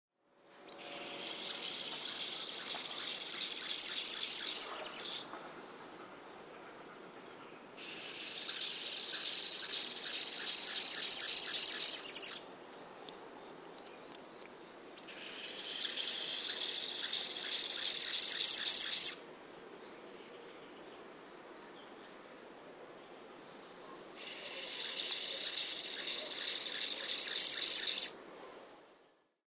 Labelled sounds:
Bananaquit (Coereba flaveola)
- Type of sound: song
- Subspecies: oblita
- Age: adult
- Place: Jardín Botánico de San Andrés, Colombia
- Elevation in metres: 30
- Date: 2023-04-22 08:30